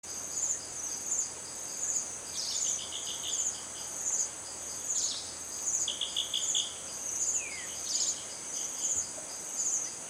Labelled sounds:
Two-barred Warbler (Phylloscopus plumbeitarsus)
- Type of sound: call
- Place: Loikaw, Kayah, Myanmar
- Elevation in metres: 900
- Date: 2015-10-10 15:30